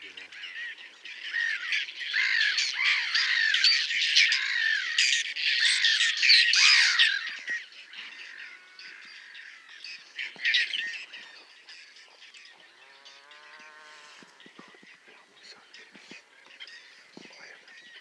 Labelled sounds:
Whiskered Tern (Chlidonias hybrida)
- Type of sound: alarm call, call, flight call
- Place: Saint-Joachim, Loire-Atlantique, Pays de la Loire, France
- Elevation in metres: 0
- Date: 2019-06-09 00:00